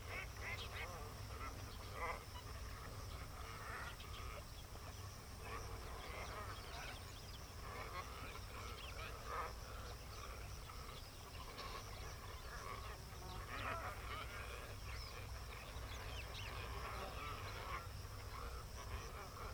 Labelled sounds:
Glossy Ibis (Plegadis falcinellus)
- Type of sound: call